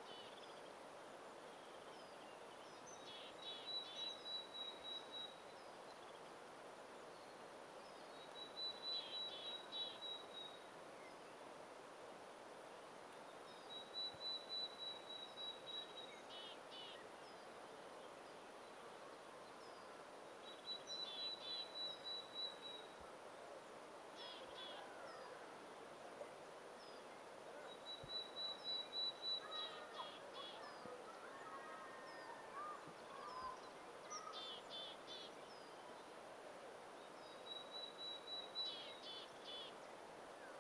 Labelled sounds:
Willow Tit (Poecile montanus)
- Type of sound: song